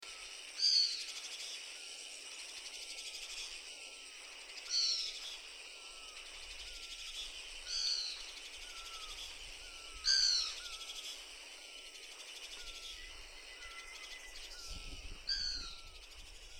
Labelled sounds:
Great Barbet (Psilopogon virens)
- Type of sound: call
- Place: Chizami, Nagaland, India
- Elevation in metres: 1200
- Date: 2015-05-05 12:30
- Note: Semi-Evergreen Forest